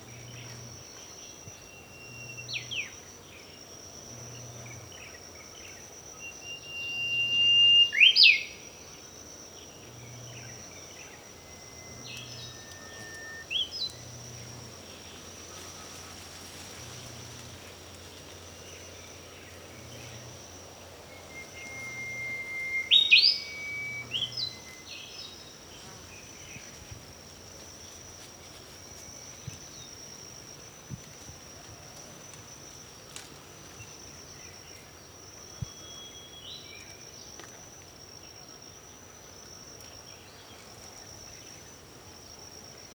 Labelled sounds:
Brown-flanked Bush Warbler (Horornis fortipes)
- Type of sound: song